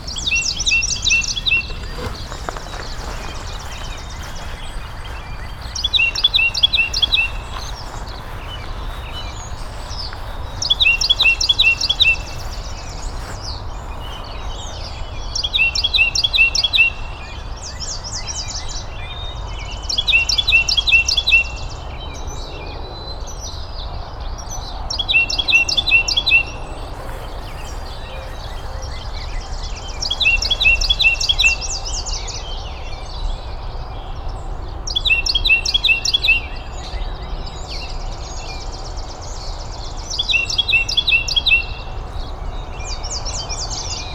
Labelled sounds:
Carolina Wren (Thryothorus ludovicianus)
- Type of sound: song